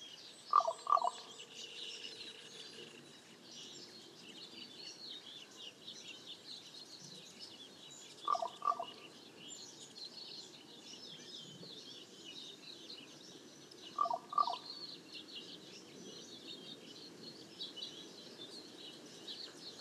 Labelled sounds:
Northern Raven (Corvus corax)
- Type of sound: call